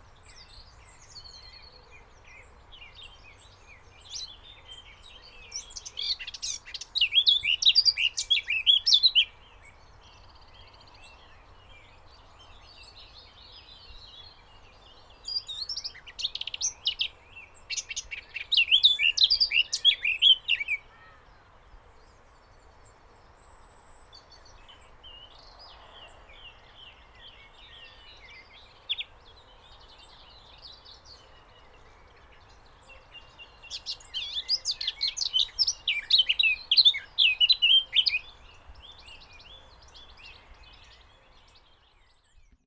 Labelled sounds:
Eurasian Blackcap (Sylvia atricapilla)
- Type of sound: song